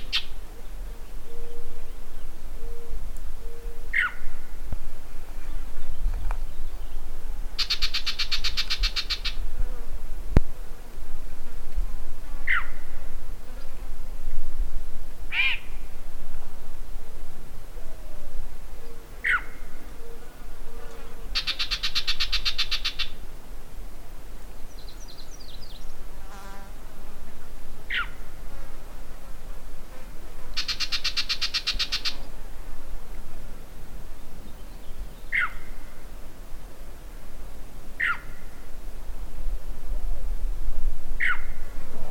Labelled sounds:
Yellow-breasted Chat (Icteria virens)
- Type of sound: song